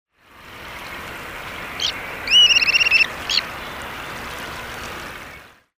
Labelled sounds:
Western Sandpiper (Calidris mauri)
- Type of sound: call
- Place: Poe Road, Salton Sea, Imperial County, California, United States
- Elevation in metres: -70
- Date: 2015-04-28 11:08